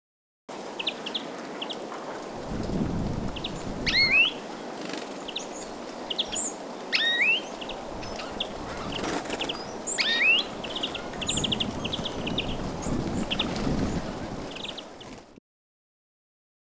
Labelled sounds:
European Greenfinch (Chloris chloris)
- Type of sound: call
- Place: Gmina Lipowiec Kościelny (near Mława), Mława County, Masovian Voivodeship, Poland
- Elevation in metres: 140
- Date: 2021-04-04 12:00